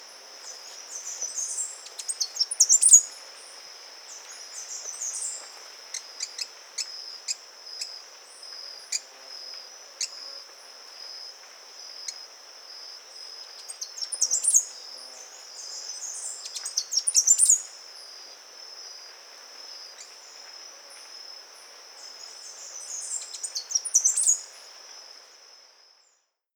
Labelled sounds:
White-lored Warbler (Myiothlypis conspicillata)
- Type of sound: call, song
- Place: Santa Marta, Magdalena, Colombia
- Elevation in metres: 1300
- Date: 2018-12-01 08:00